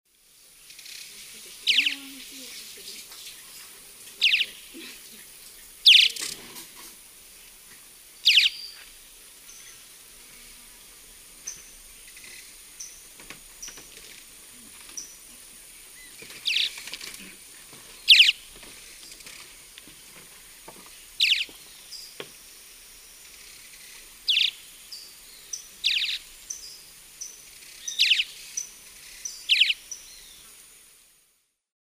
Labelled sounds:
Grey-breasted Martin (Progne chalybea)
- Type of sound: flight call
- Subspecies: chalybea
- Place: Orellana: 'Yuturi Lodge', s-bank Río Napo, Ecuador
- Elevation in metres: 220